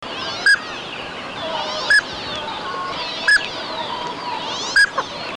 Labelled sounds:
Yellow-billed Pintail (Anas georgica)
- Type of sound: song
- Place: Huasao wetland - Cusco, Peru
- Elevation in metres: 3130
- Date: 2008-01-13 08:00